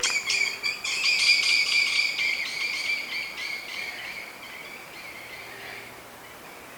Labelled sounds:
Blue-bellied Parrot (Triclaria malachitacea)
- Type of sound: song
- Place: Parque Nacional da Serra do Itajaí, Botuverá, Santa Catarina, Brazil
- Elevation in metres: 340
- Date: 2013-09-26 07:08